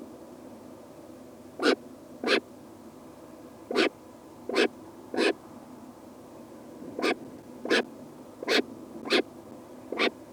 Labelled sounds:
Snow Petrel (Pagodroma nivea)
- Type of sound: call